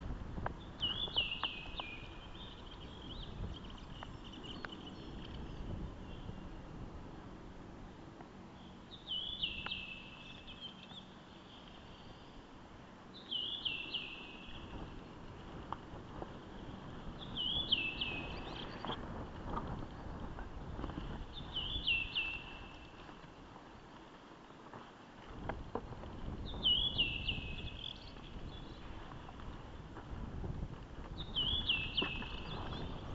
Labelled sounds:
Redwing (Turdus iliacus)
- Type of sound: song
- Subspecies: ssp
- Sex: male
- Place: Gornomariyskiy rayon, Mari El Republic, Russian Federation
- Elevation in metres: 80
- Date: 2013-04-27 10:30